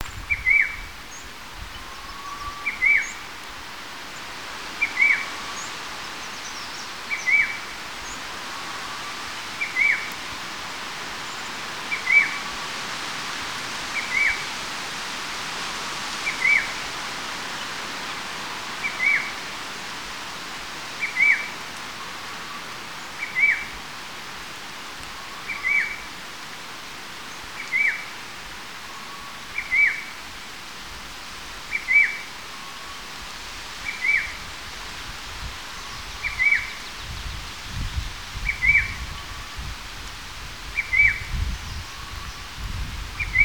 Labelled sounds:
Black-headed Shrike-babbler (Pteruthius rufiventer)
- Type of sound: song
- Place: Mount Victoria, Myanmar
- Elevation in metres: 2400
- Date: 2019-02-14 13:29
- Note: Male. Some wind noise reduced by filtering